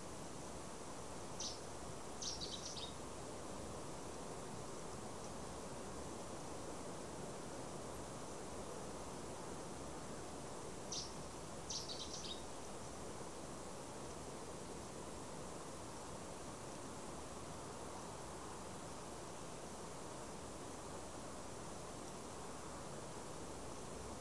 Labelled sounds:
Cetti's Warbler (Cettia cetti)
- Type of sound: song